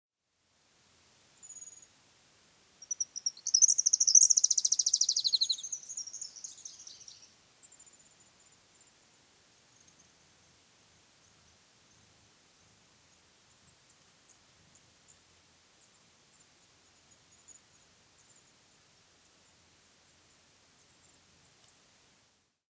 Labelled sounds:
Splendid Fairywren (Malurus splendens)
- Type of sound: call, song
- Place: Nombinnie Nature Reserve, New South Wales, Australia
- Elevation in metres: 160
- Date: 2021-10-07 22:00
- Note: Song & calls at night